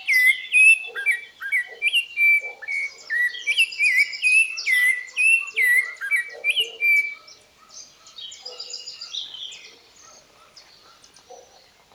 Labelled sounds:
Rufous-bellied Thrush (Turdus rufiventris)
- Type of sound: song